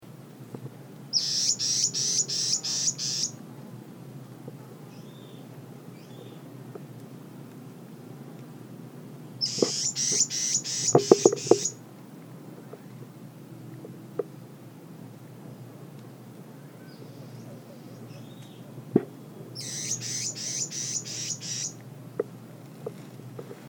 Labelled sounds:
Rufous-tailed Antbird (Drymophila genei)
- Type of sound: song
- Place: Pico da Caledônia, Nova Friburgo, RJ, Brazil
- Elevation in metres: 1800
- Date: 2014-08-21 09:55